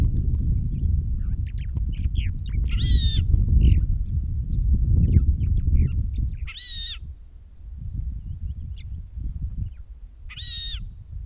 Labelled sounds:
Cape Longclaw (Macronyx capensis)
- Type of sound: call
- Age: adult
- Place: De Aar Noord, De Brug area. Bloemfontein, South Africa
- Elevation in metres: 1300
- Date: 2023-03-25 08:30